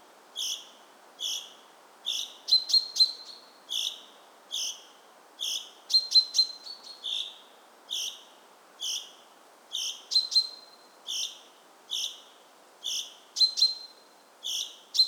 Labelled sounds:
Common Chaffinch (Fringilla coelebs)